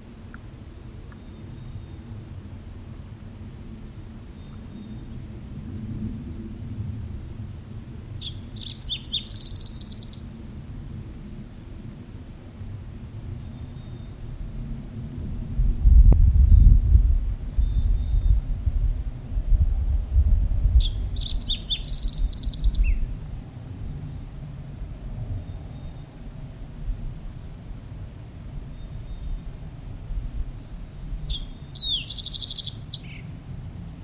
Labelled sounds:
Green-tailed Towhee (Pipilo chlorurus)
- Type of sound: song